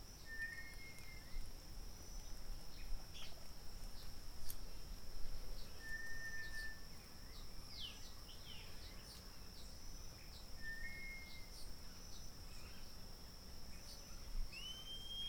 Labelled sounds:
Sunbittern (Eurypyga helias)
- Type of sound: song